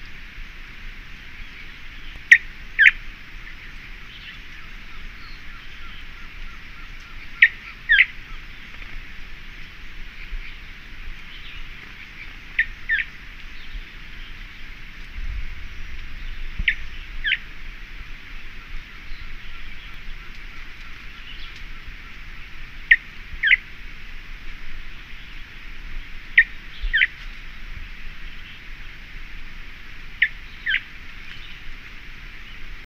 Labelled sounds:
Southern White-fringed Antwren (Formicivora grisea)
- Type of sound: song